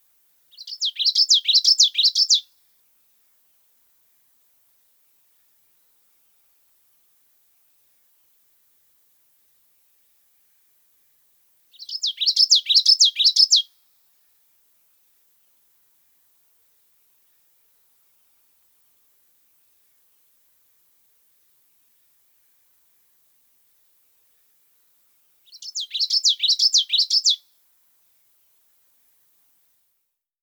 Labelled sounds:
Common Yellowthroat (Geothlypis trichas)
- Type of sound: song